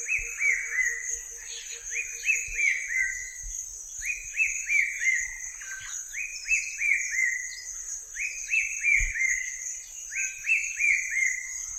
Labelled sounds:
Barred Long-tailed Cuckoo (Cercococcyx montanus)